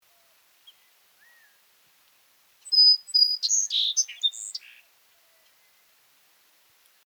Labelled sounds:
Song Sparrow (Melospiza melodia)
- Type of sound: song
- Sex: male
- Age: adult
- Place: Cibola National Wildlife Refuge (near Cibola), La Paz County, Arizona, United States
- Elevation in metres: 70
- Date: 2020-05-04 07:30
- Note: about 15m away in marshy canal